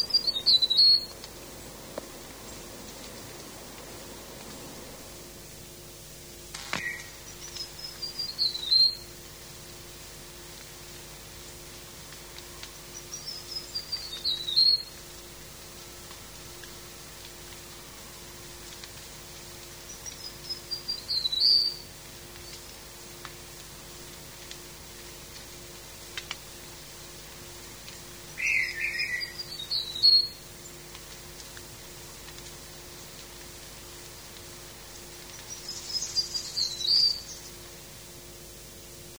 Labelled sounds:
Russet-crowned Warbler (Myiothlypis coronata)
- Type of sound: song